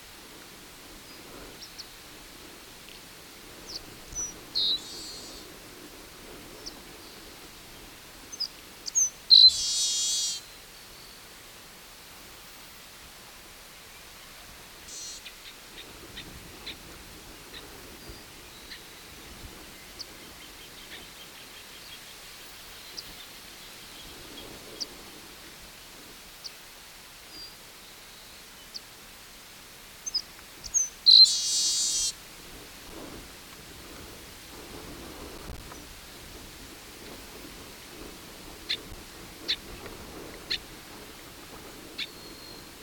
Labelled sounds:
White-browed Blackbird (Leistes superciliaris)